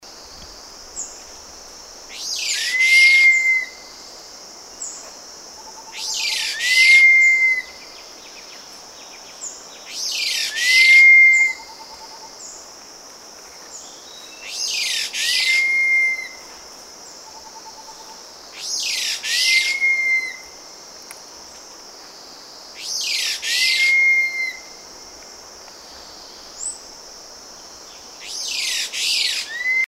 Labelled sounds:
Blue-winged Laughingthrush (Trochalopteron squamatum)
- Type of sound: call
- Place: Tingtibi, Zhemgang, Bhutan
- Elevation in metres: 550
- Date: 2012-11-13 13:00
- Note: Several birds sticking to cover on a thickly foliaged bank. Two call types? from two different birds in the same group. This call after playback of XC114780